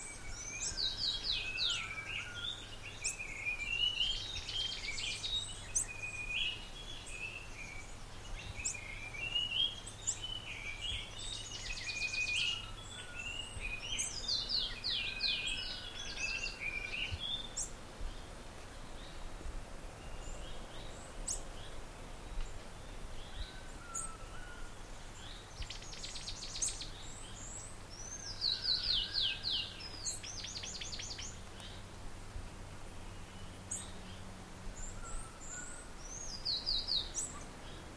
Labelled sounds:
Yellow-breasted Brushfinch (Atlapetes latinuchus)
- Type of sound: song
- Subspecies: spodionotus
- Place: Colombia San Juan de Pasto, Corregimiento de Daza, Nariño, Colombia
- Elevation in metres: 2800
- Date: 2005-10-21 7:00